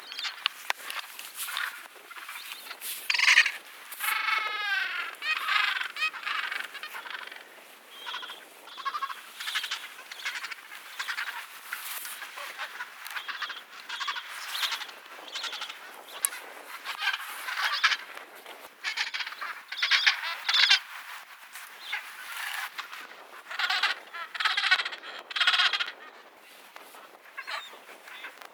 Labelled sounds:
Gentoo Penguin (Pygoscelis papua)
- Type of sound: call
- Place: Mikkelsen Harbour, Trinity Island, Antarctica
- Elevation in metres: 600
- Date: 2019-02-26 09:30